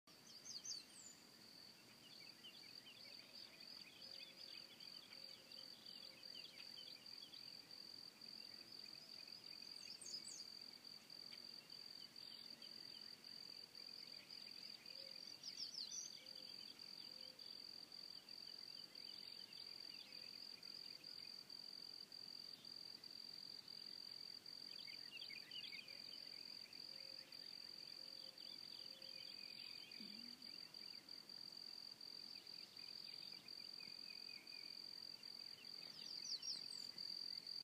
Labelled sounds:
American Redstart (Setophaga ruticilla)
- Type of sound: song
- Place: GADNR/GADOT Property, Long Co., Georgia, United States
- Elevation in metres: 20
- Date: 2015-06-07 06:30
- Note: This is not the best quality... just a documentary recording of a 2Y male American Redstart singing a thin, incomplete song at an extreme distance from any known breeding areas